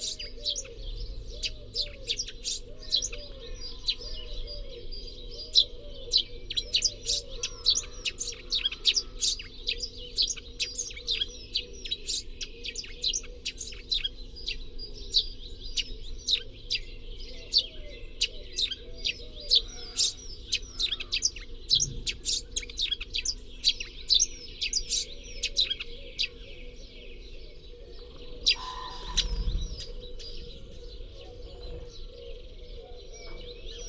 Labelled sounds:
Eurasian Tree Sparrow (Passer montanus)
- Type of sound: call, flight call
- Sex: male
- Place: Ryedale District (near Helperthorpe), North Yorkshire, England, United Kingdom
- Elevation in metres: 80
- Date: 2009-04-20 06:35